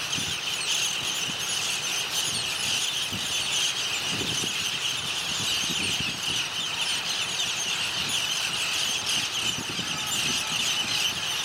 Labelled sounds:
Antarctic Tern (Sterna vittata)